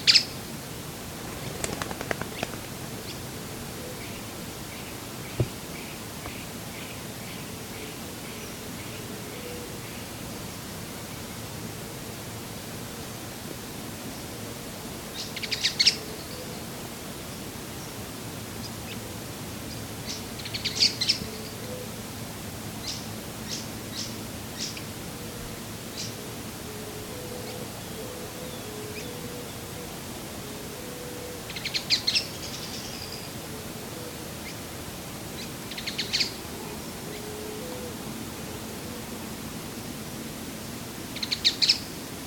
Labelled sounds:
Necklaced Spinetail (Synallaxis stictothorax)